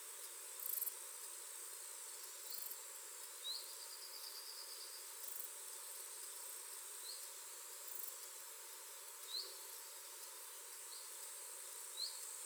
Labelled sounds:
Common Chiffchaff (Phylloscopus collybita)